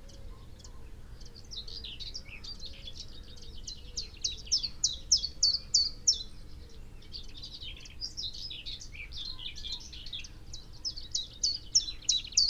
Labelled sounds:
Common Whitethroat (Curruca communis)
- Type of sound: song